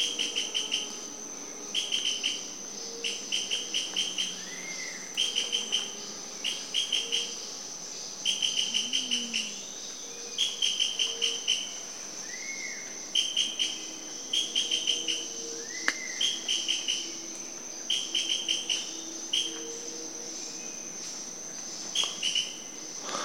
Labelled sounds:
Scale-crested Pygmy Tyrant (Lophotriccus pileatus)
- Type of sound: song